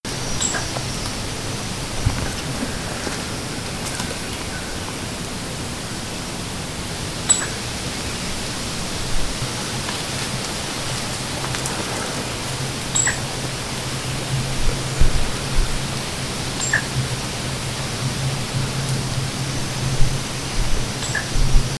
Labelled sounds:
Robust Woodpecker (Campephilus robustus)
- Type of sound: call
- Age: adult
- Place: Itatiaia National Park, Rio de Janeiro, Brazil
- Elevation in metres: 1700
- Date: 2021-09-25 10:43